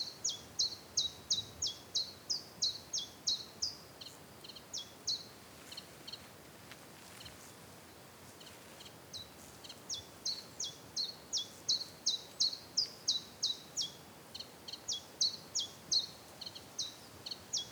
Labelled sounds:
Common Chiffchaff (Phylloscopus collybita)